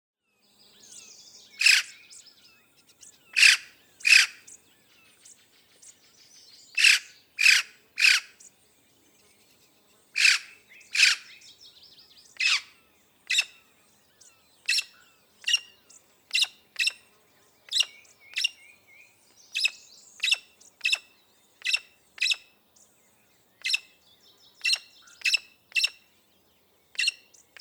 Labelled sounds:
Black-throated Magpie-Jay (Calocitta colliei)
- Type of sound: call
- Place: Tijuana River County Open Space Preserve (near San Diego), San Diego County, California, United States
- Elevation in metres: 10
- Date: 2021-06-30 06:27
- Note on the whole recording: a few different types of calls from a lone bird, introduced in area probably from just across border in Tijuana, Mexico, small numbers have persisted in area for over two decades